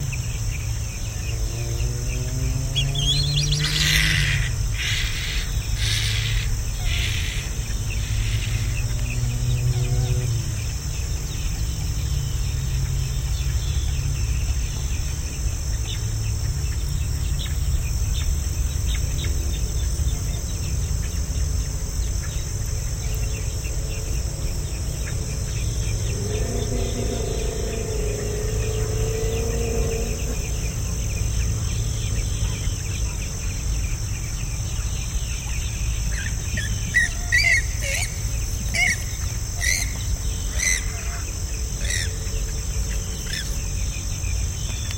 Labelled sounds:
Black-bellied Whistling Duck (Dendrocygna autumnalis)
- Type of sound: call
- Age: adult
- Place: Fort Myers, Lee County, Florida, United States
- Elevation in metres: 0
- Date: 2018-12-28 05:30
- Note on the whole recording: Recorded with Voice Memos on iPhone7, normalized to -3dB and converted to mp3. Beginning and end trimmed to remove noises by the recordist but otherwise no modifications. Black-bellied whistling duck calls at 0:03 and 0:58